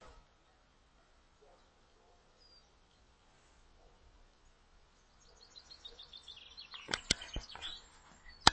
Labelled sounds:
Common Chaffinch (Fringilla coelebs)
- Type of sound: song
- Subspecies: coelebs
- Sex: male
- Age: adult
- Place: Płaza Dolna II. (near Płaza), Powiat chrzanowski, Małopolskie, Poland
- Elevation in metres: 320
- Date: 2021-04-02 12:04